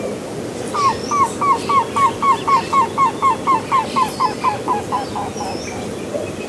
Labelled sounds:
Dark-billed Cuckoo (Coccyzus melacoryphus)
- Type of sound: song
- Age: adult
- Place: Rio João Mendes, Niterói, Rio de Janeiro, Brazil
- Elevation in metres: 0
- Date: 2021-12-20 08:40